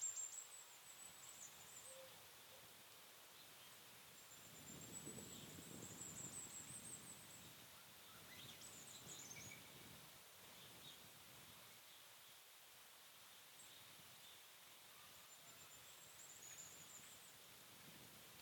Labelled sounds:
Common Firecrest (Regulus ignicapilla)